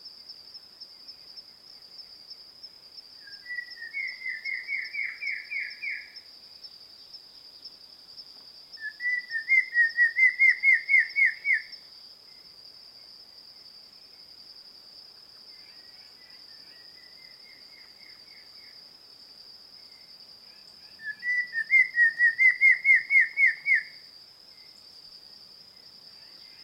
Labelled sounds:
White-browed Antpitta (Hylopezus ochroleucus)
- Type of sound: song